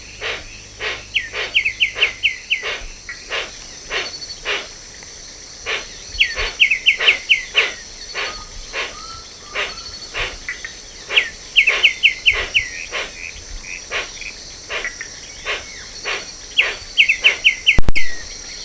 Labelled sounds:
White-winged Becard (Pachyramphus polychopterus)
- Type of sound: song
- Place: Noel Kempff Mercado National Park, Flor de Oro, Bolivia
- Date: 2002-12-06 05:07
- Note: Perch height 8 m. Distance to mike: 12 m. series of songs at dawn. Habitat: Evergreen lowland forest, Stream side. Ref: NKM13A389